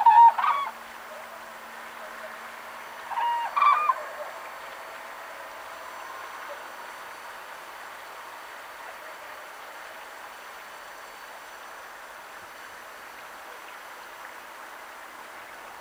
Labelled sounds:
Black-necked Crane (Grus nigricollis)
- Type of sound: call